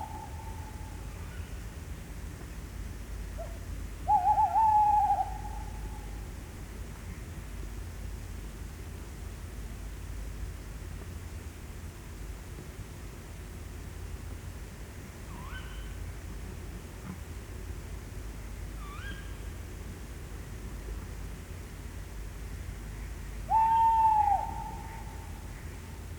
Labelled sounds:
Tawny Owl (Strix aluco)